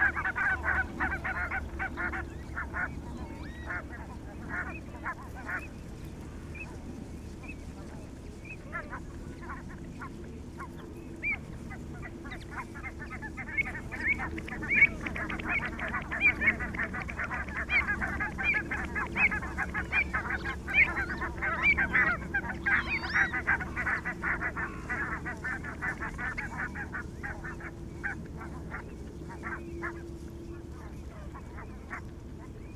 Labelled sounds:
Pied Avocet (Recurvirostra avosetta)
- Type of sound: call